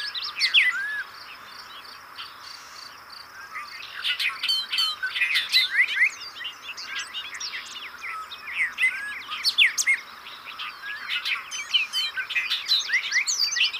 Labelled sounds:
Bobolink (Dolichonyx oryzivorus)